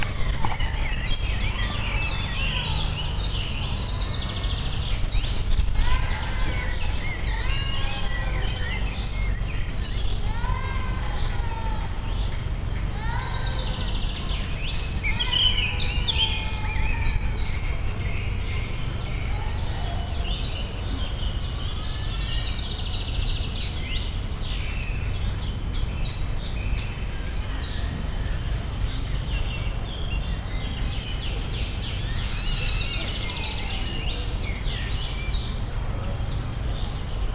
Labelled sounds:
Common Chiffchaff (Phylloscopus collybita)
- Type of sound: song
- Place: Palangos miesto savivaldybė (near Palanga), Palangos miesto savivaldybė, Klaipėda County, Lithuania
- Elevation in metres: 10
- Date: 2014-06-04 16:12
- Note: Conifer woodland, planted; canopy at some 30-35 m. Undergrowth with other native plants